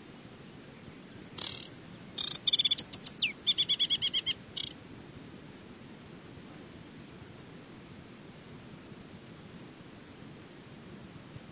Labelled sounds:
Aquatic Warbler (Acrocephalus paludicola)
- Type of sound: song